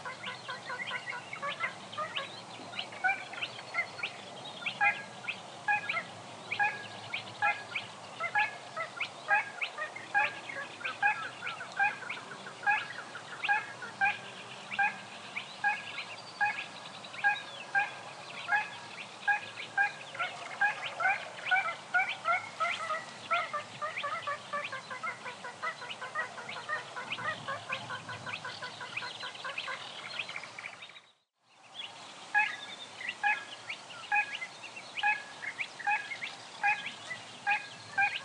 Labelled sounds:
Little Crake (Zapornia parva)
- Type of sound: song